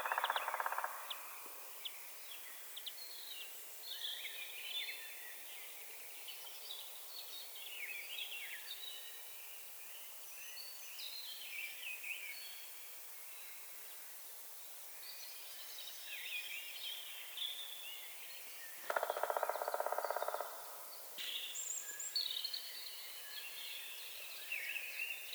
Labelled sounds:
Black Woodpecker (Dryocopus martius)
- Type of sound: drumming